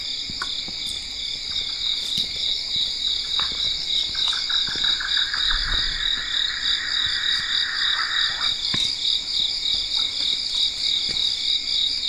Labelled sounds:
Large-tailed Nightjar (Caprimulgus macrurus)
- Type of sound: song
- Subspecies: bimaculatus
- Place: Jianfengling Nature Reserve, Hainan Island, China
- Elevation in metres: 950
- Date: 2017-05-09 06:00